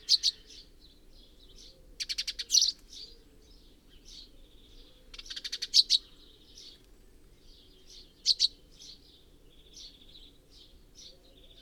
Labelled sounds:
Eurasian Tree Sparrow (Passer montanus)
- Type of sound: call